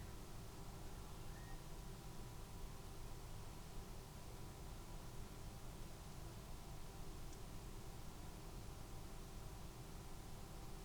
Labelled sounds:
Tawny Owl (Strix aluco)